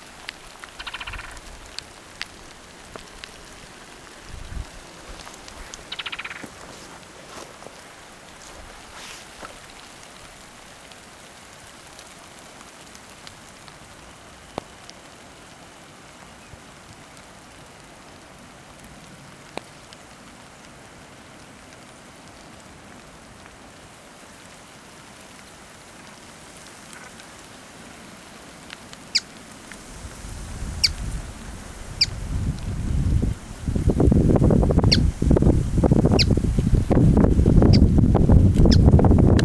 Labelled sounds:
Slaty Spinetail (Synallaxis brachyura)
- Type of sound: call